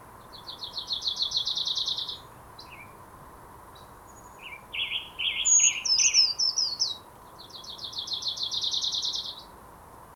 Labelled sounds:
Brown Creeper (Certhia americana)
- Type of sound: song